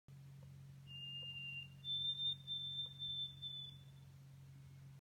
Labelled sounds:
White-throated Sparrow (Zonotrichia albicollis)
- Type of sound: song
- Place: Maine (near Saint George), Knox County, Maine, United States
- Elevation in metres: 2
- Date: 2016-06-26 09:30